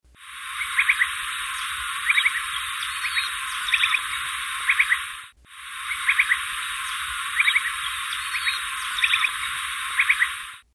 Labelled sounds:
Upland Sandpiper (Bartramia longicauda)
- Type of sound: flight call
- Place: Napo: 'Cabañas San Isidro', 1-2 km SW Cosanga, Ecuador
- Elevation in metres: 2000